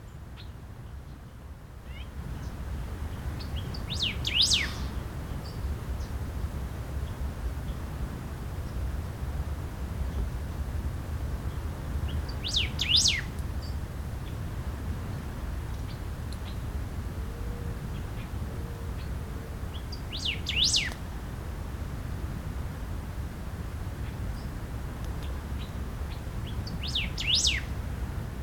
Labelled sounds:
Golden-billed Saltator (Saltator aurantiirostris)
- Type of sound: song
- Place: Victoria, Entre Ríos, Argentina
- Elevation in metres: 10
- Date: 2021-09-05 13:30